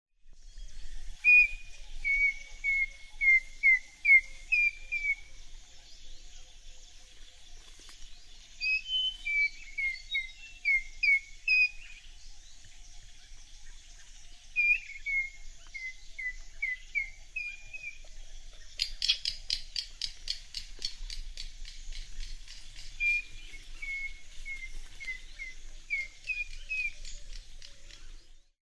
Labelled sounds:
Blue-breasted Kingfisher (Halcyon malimbica)
- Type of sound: song
- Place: Mole National Park, Ghana
- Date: 2022-03-16 06:00